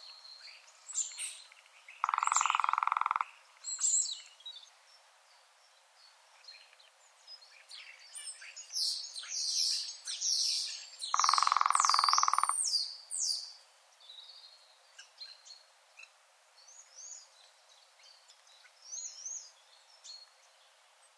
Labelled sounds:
Lesser Spotted Woodpecker (Dryobates minor)
- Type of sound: drumming